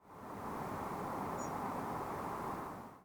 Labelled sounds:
Spotted Flycatcher (Muscicapa striata)
- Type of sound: nocturnal flight call
- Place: Auburn Road Gardens, Ireland
- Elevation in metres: 50
- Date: 2023-06-04 01:45